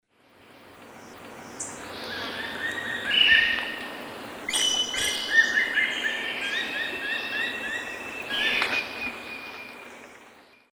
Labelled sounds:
Common Black Hawk (Buteogallus anthracinus)
- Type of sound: call, calls
- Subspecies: subtilis
- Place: Guayas: Manglares de Churute, Ecuador
- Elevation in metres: 0
- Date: 1997-09-15